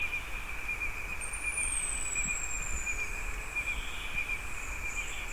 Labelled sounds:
Green-and-black Fruiteater (Pipreola riefferii)
- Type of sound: song
- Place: Pico Humboldt trail, Merida, Venezuela
- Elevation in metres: 2000
- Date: 1997-04-19 07:30
- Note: ID certainty 100%. (Archiv. tape 59 side A track 18 seq. A)